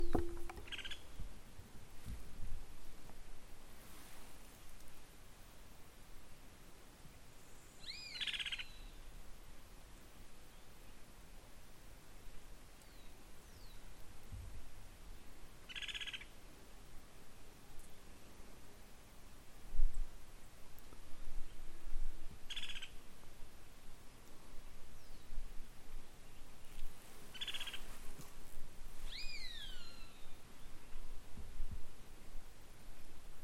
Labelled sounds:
Crimson-mantled Woodpecker (Colaptes rivolii)
- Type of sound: call
- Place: San Andrés de Cuerquía, Antioquia, Colombia
- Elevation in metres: 2600
- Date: 2016-04-20 16:30
- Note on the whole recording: One individual of a breeding pair was foraging at understory of forest edge in an andean forest fragment. It was involved on chicks feeding. Recording distance was 5 meters